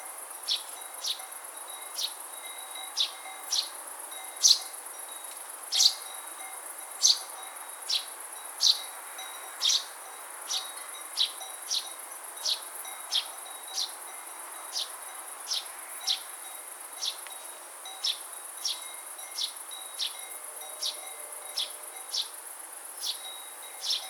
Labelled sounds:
Eurasian Tree Sparrow (Passer montanus)
- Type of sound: alarm call, begging call, call
- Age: adult, juvenile
- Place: Lustenau, Dornbirn, Vorarlberg, Austria
- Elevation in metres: 400
- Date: 2021-08-06 20:30
- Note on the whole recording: recording with ZOOM H2, juvenile begging in a hedge, alarm calls of adult from (0:36)